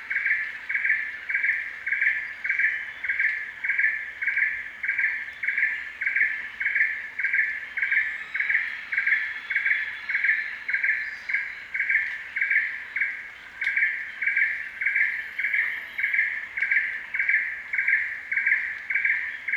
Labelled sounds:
Blue-eared Barbet (Psilopogon duvaucelii)
- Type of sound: song